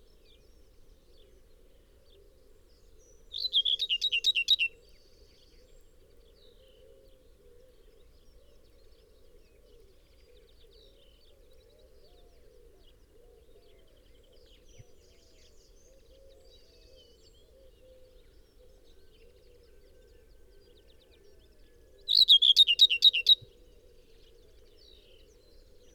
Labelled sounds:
Common Whitethroat (Curruca communis)